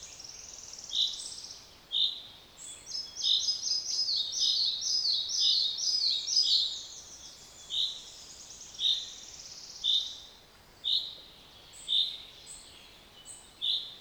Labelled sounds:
Red-breasted Flycatcher (Ficedula parva)
- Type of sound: song